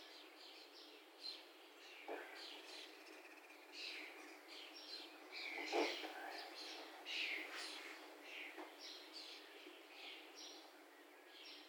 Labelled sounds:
House Sparrow (Passer domesticus)